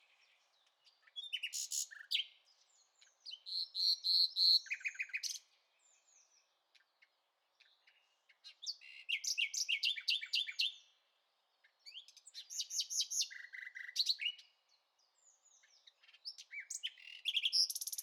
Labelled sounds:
Common Nightingale (Luscinia megarhynchos)
- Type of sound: song
- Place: Arrondissement de Montbard (near Époisses), Côte-d'Or, Bourgogne-Franche-Comté, France
- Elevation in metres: 240
- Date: 2023-04-26 08:40